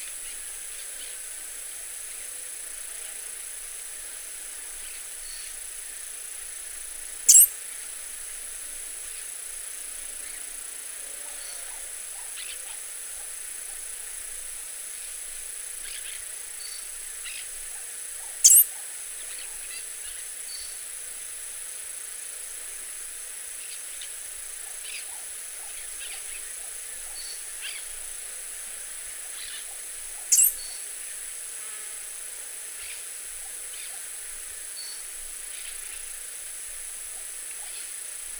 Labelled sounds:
Swallow Tanager (Tersina viridis)
- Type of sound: chamado